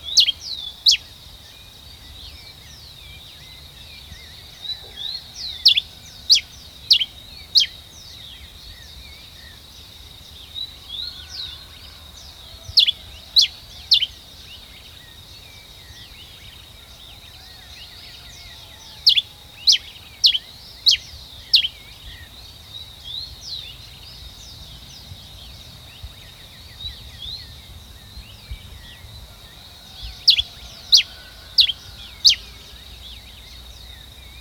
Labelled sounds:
Red Pileated Finch (Coryphospingus cucullatus)
- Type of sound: song